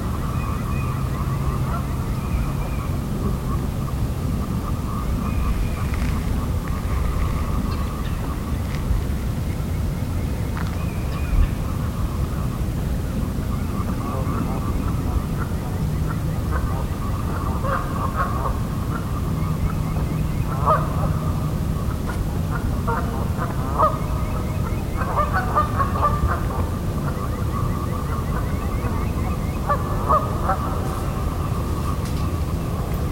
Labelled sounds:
Common Merganser (Mergus merganser)
- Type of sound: call